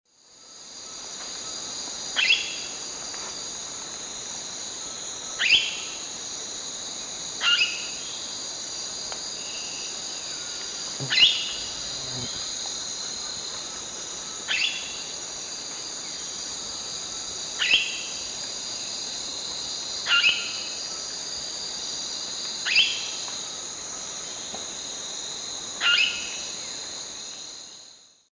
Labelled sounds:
Orange-cheeked Parrot (Pyrilia barrabandi)
- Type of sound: call
- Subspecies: barrabandi
- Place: Pastaza: Kapawi area, left bank Río Pastaza, Ecuador
- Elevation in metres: 250
- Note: Moore et al. 2013: Bird Sounds of Ecuador DVD perched bird